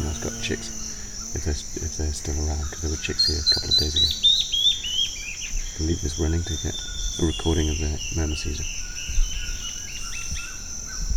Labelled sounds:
Southern Chestnut-tailed Antbird (Sciaphylax hemimelaena)
- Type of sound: song